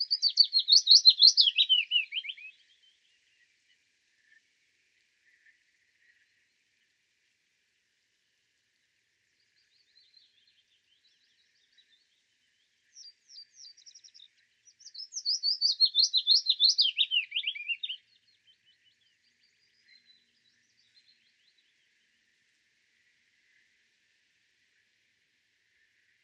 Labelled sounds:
Willow Warbler (Phylloscopus trochilus)
- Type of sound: song